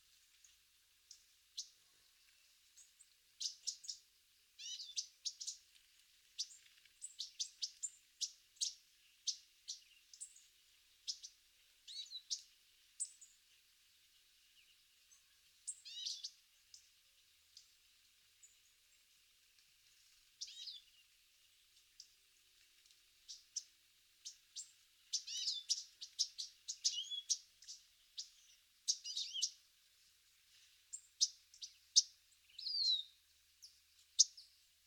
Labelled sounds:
Audubon's Warbler (Setophaga auduboni)
- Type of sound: call